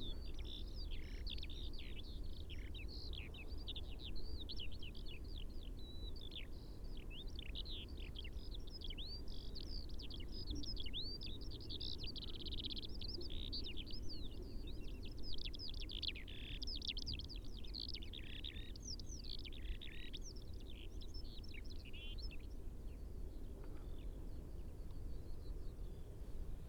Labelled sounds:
Eurasian Skylark (Alauda arvensis)
- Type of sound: song